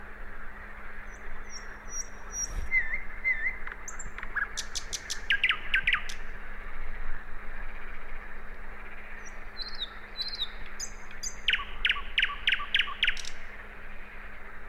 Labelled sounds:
Thrush Nightingale (Luscinia luscinia)
- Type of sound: song
- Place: Gmina Słońsk (near Słońsk), sulęciński, lubuskie, Poland
- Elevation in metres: 10
- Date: 2018-04-22 00:30
- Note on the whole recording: chorus of frogs in the background